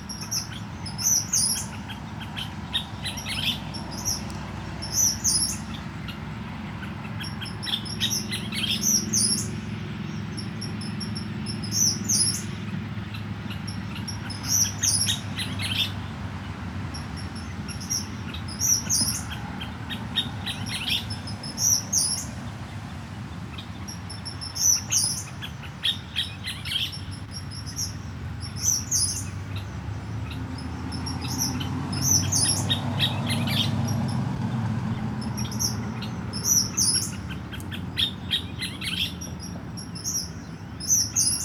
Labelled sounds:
Scissor-tailed Flycatcher (Tyrannus forficatus)